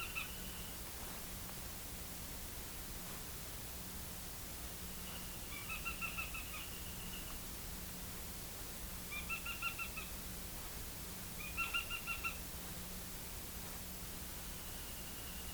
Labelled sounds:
Narino Tapaculo (Scytalopus vicinior)
- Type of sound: call